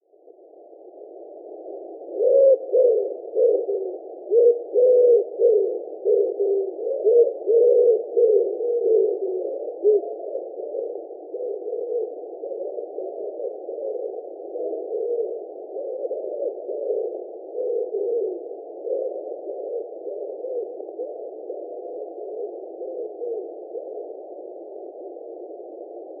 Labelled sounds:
Common Wood Pigeon (Columba palumbus)
- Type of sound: song
- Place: Mazerolles, Pyrénées-Atlantiques, Aquitaine, France
- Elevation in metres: 160
- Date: 2013-08-02 11:30